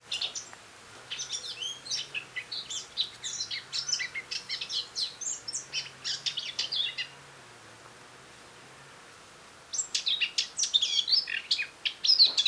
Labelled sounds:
Eurasian Blackcap (Sylvia atricapilla)
- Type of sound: call, song, subsong
- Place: Santiago (near Tavira), Tavira, Faro, Portugal
- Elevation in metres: 10
- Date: 2019-12-13 09:50
- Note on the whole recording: Recorder: Zoom H1n. Windscreen: Zoom WSU-1 Editing: Audacity (High-pass filter 1250Hz/6dB, sound normalized to -3dB)